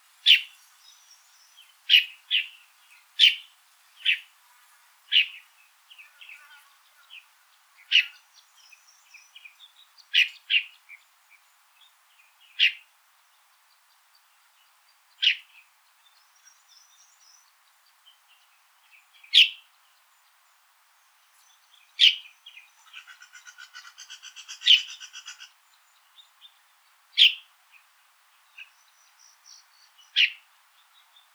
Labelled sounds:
Brown-breasted Bulbul (Pycnonotus xanthorrhous)
- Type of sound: call